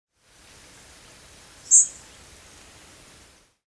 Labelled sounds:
Indigo Bunting (Passerina cyanea)
- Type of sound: call
- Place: Orlando Wetlands, Christmas, Orange County, Florida, United States
- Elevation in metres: 0
- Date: 2017-04-02 08:36
- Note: buzz call